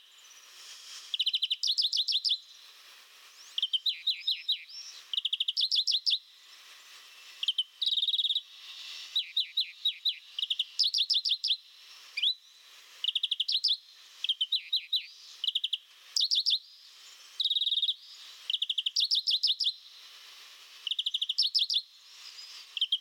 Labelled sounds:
European Greenfinch (Chloris chloris)
- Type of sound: call